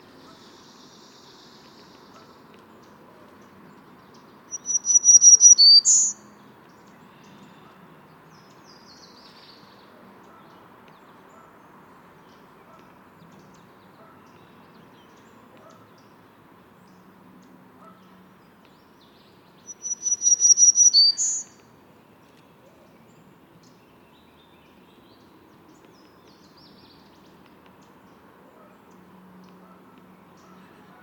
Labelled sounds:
Black-throated Green Warbler (Setophaga virens)
- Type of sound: song
- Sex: male
- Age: adult
- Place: Cow Path Lane, Hollis, Hillsborough County, New Hampshire, United States
- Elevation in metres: 90
- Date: 2021-04-24 06:30